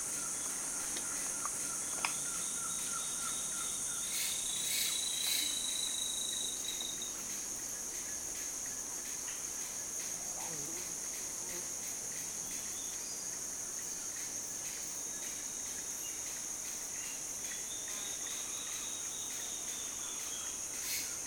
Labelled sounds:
Rufous-necked Puffbird (Malacoptila rufa)